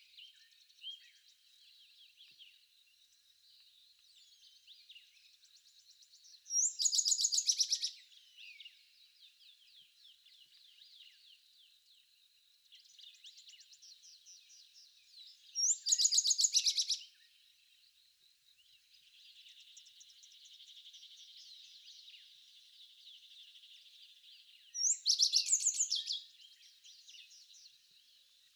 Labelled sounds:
Oaxaca Sparrow (Aimophila notosticta)
- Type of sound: song